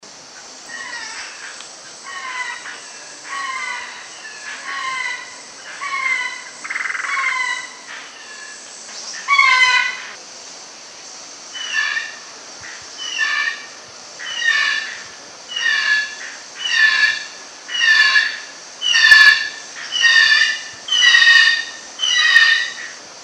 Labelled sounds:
Red-throated Caracara (Ibycter americanus)
- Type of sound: call, calls
- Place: Rio Tapajós, Apuí, Amazonas, Brazil
- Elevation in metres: 107
- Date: 2008-03-13 9:53